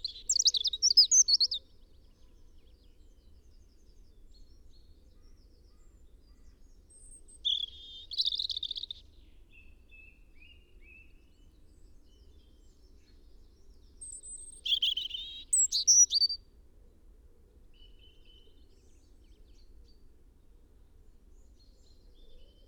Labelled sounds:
European Robin (Erithacus rubecula)
- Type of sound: song